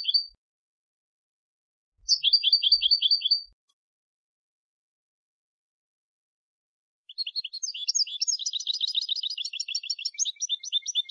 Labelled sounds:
European Goldfinch (Carduelis carduelis)
- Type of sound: song